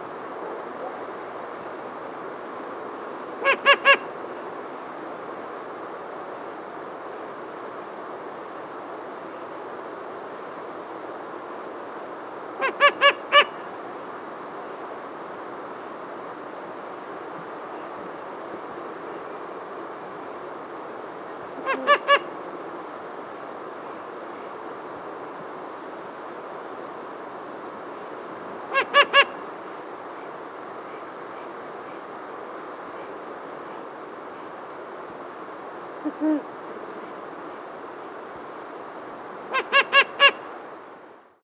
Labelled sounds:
Lesser Horned Owl (Bubo magellanicus)
- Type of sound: call
- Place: PN Lago Puelo, Chubut, Argentina
- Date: 1992-10-19